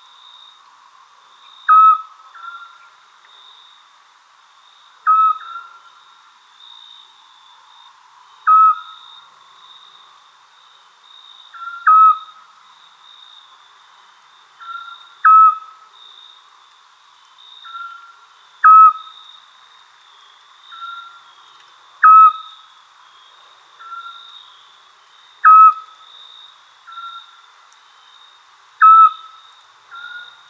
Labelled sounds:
Eurasian Scops Owl (Otus scops)
- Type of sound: song